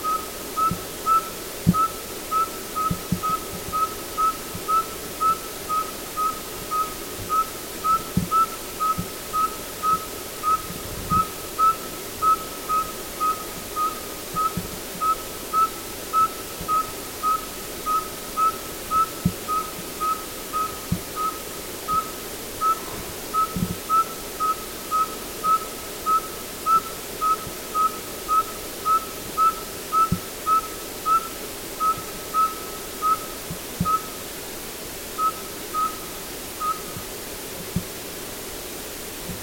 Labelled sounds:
Northern Saw-whet Owl (Aegolius acadicus)
- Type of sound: song